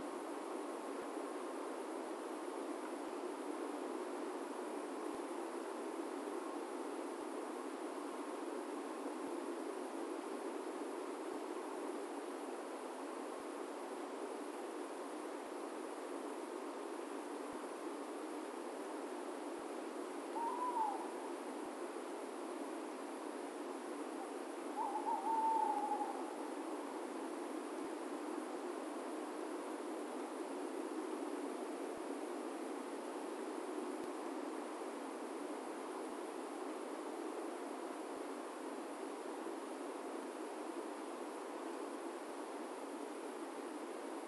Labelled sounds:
Tawny Owl (Strix aluco)